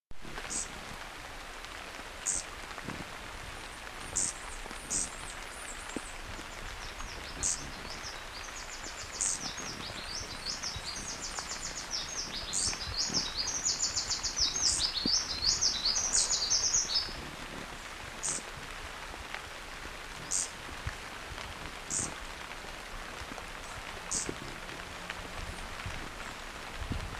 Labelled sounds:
Amethyst-throated Sunangel (Heliangelus amethysticollis)
- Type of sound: call
- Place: Carpish Tunnel, Huánuco, Peru
- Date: 2008-07-30 10:30
- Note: ID certainty 100%. (Archiv. tape 533 side A track 194 seq. A)